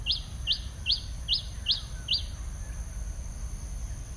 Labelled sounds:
Common Tailorbird (Orthotomus sutorius)
- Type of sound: call
- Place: Singapore Botanic Gardens, Singapore
- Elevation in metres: 20
- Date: 2022-02-27 07:30